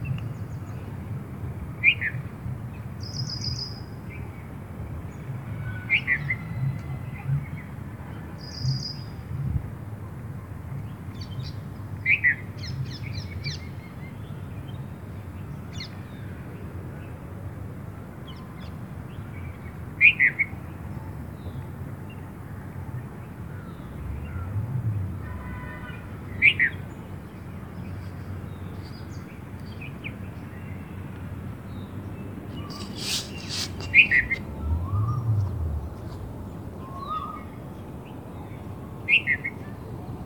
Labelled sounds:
Red-vented Bulbul (Pycnonotus cafer)
- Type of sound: call
- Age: adult
- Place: Inter-University Centre for Astronomy and Astrophysics (IUCAA), Pune, Maharashtra, India
- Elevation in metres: 550
- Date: 2019-05-07 18:30